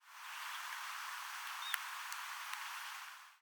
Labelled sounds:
Little Ringed Plover (Charadrius dubius)
- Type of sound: nocturnal flight call
- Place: Genova, Città Metropolitana di Genova, Liguria, Italy
- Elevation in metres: 10
- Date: 2022-04-01 03:09
- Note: Night with a few drops of rain